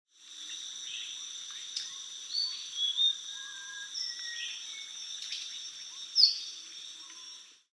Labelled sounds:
Malaysian Blue Flycatcher (Cyornis turcosus)
- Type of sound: call
- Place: Kuala Terenggan area. Taman Negara, Pahang, Malaysia
- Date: 2014-06-03 11:30